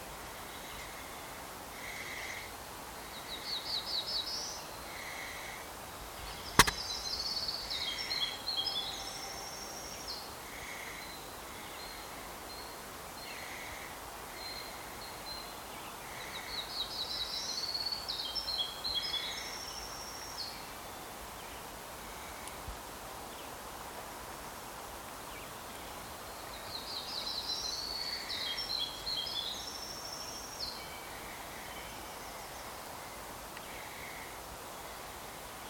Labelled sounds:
Black-throated Blue Warbler (Setophaga caerulescens)
- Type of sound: song
- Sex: male
- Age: adult
- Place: Three Lakes, Oneida County, Wisconsin, United States
- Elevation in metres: 500
- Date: 2022-05-17 07:05
- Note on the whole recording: Bird singing from deep within dense mixed woodland adjacent to bog